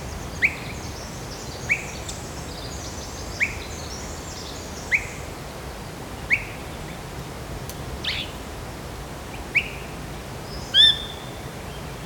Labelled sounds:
Swainson's Thrush (Catharus ustulatus)